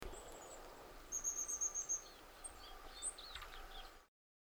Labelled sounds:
European Crested Tit (Lophophanes cristatus)
- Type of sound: call
- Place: Gmina Lipowiec Kościelny, mławski, mazowieckie, Poland
- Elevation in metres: 170
- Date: 2017-01-31 10:30